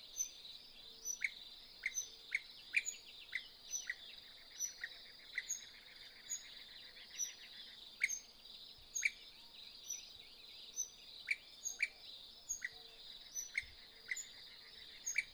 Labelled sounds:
Brown-crested Flycatcher (Myiarchus tyrannulus)